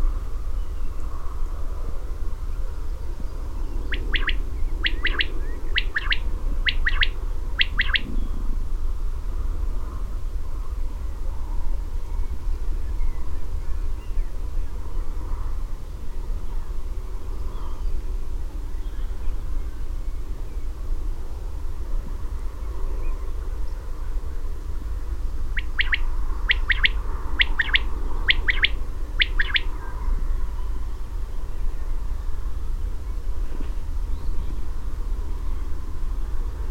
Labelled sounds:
Common Quail (Coturnix coturnix)
- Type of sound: call